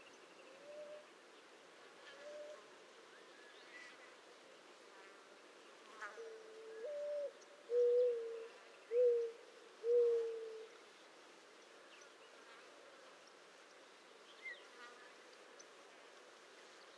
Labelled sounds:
Mourning Dove (Zenaida macroura)
- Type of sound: song